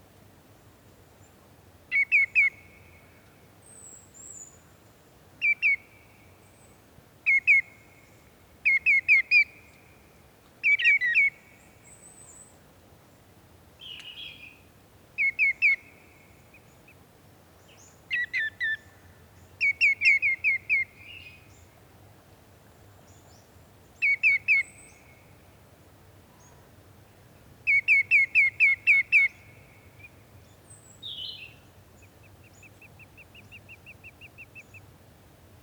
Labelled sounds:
Common Greenshank (Tringa nebularia)
- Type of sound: call